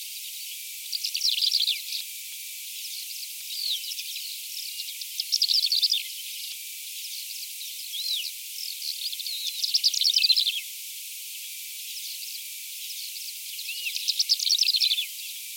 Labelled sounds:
Greater Short-toed Lark (Calandrella brachydactyla)